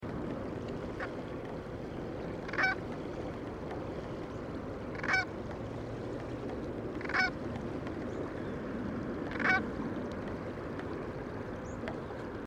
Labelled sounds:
Brant Goose (Branta bernicla)
- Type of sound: call
- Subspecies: bernicla
- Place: Great Britain (near Rainham), Greater London, England, United Kingdom
- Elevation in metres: 0
- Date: 2019-10-07 11:00